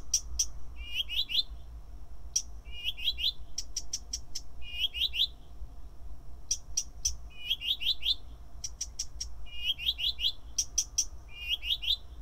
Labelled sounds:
Blyth's Reed Warbler (Acrocephalus dumetorum)